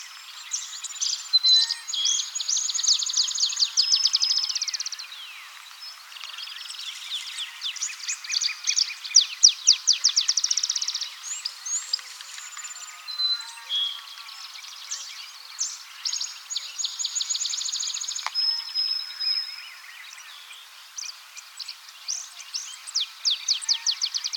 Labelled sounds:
Botteri's Sparrow (Peucaea botterii)
- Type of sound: song
- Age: adult
- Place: Green Valley, Pima County, Arizona, United States
- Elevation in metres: 1300
- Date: 2020-05-09 05:31